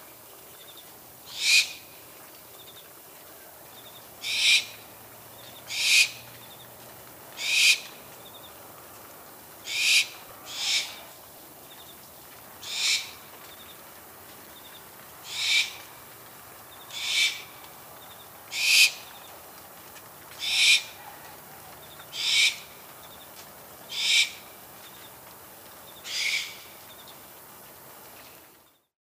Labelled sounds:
American Barn Owl (Tyto furcata)
- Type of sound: call